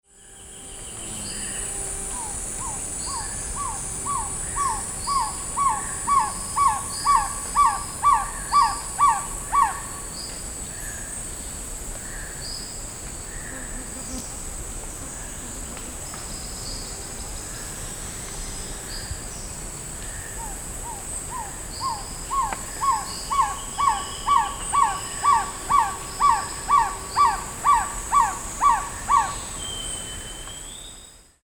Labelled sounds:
Choco Trogon (Trogon comptus)
- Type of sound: song
- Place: Esmeraldas: Playa de Oro, village and vicinity, Río Santiago, Ecuador
- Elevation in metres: 70
- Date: 1997-08-07